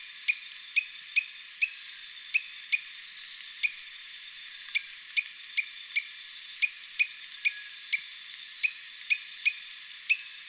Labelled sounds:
Eared Pygmy Tyrant (Myiornis auricularis)
- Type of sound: song